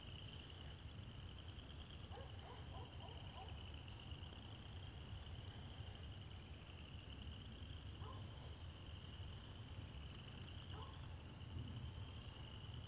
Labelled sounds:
American Woodcock (Scolopax minor)
- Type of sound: call
- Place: 4 (near Benton), Bossier Parish, Louisiana, United States
- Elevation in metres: 70
- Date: 2015-02-08 18:25
- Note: Very first calls of evening "roding" sessions, recorded beginning exactly one sec after LESP XC217780 within same cut